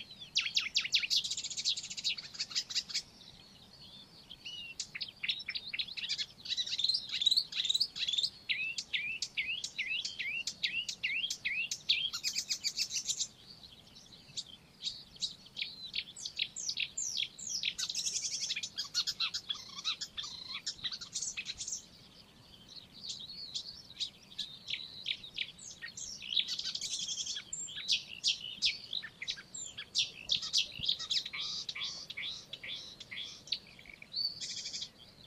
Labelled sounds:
Marsh Warbler (Acrocephalus palustris)
- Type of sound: song